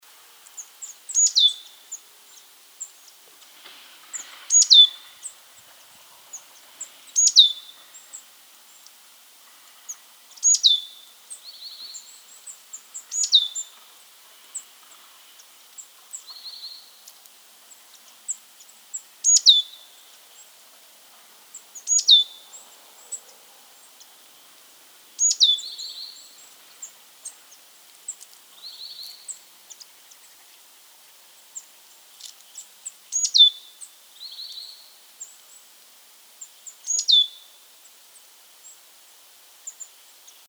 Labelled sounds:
Rufous-vented Tit (Periparus rubidiventris)
- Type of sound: call
- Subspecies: beavani
- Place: Bei Mu-Ping area, Wolong-Balang Shan highway, Sichuan, China
- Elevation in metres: 3000
- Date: 2006-04-27 16:00